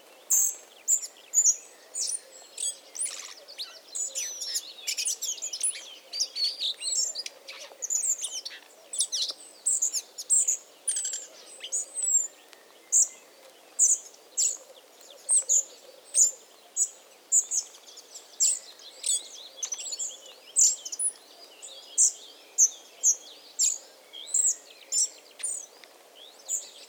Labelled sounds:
Spotted Flycatcher (Muscicapa striata)
- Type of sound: song